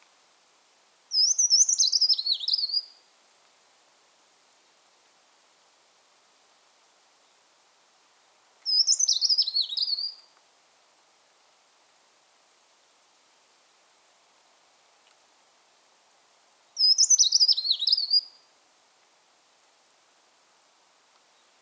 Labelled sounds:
Scaly-breasted Cupwing (Pnoepyga albiventer)
- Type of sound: song
- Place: Kyanjin Gompa, Langtang, Nepal
- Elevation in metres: 3700
- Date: 2017-05-07 10:15
- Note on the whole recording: The bird was a white morph and was found by sight. After I played some tape it took a while and then it started singing